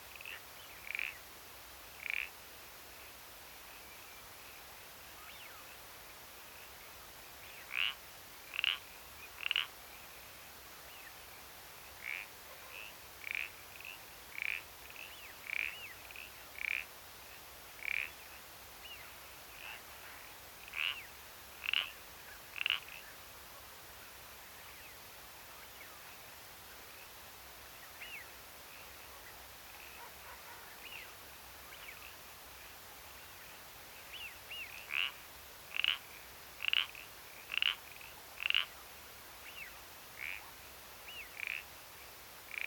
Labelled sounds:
Iberian parsley frog (Pelodytes ibericus)
- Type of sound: advertisement call